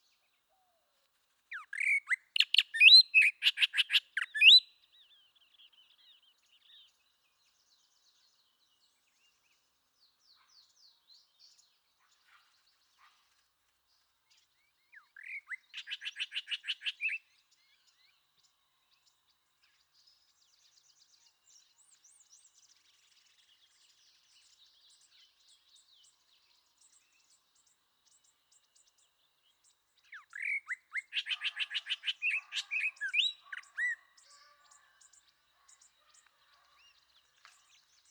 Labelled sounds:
Blue Mockingbird (Melanotis caerulescens)
- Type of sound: song